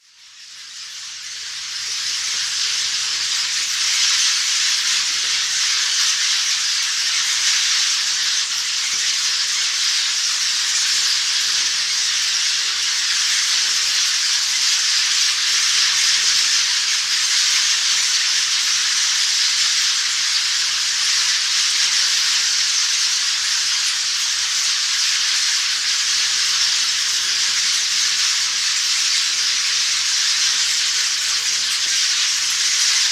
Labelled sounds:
Plume-toed Swiftlet (Collocalia affinis)
- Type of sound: begging call, call
- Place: Telekom Loop, Fraser's Hill, Pahang, Malaysia
- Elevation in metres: 1300
- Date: 2022-06-21 20:00